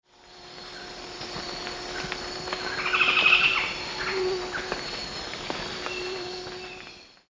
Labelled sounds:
White-tailed Trogon (Trogon chionurus)
- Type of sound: alarm call
- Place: Esmeraldas: Playa de Oro, village and vicinity, Río Santiago, Ecuador
- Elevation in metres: 60
- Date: 1996-04-06
- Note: Moore et al. 2013: Bird Sounds of Ecuador DVD During aggressive interaction. Looped once